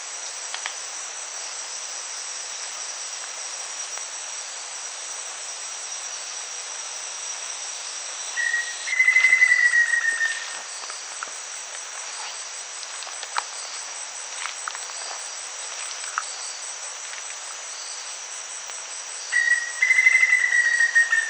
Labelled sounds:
Black-faced Antthrush (Formicarius analis)
- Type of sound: song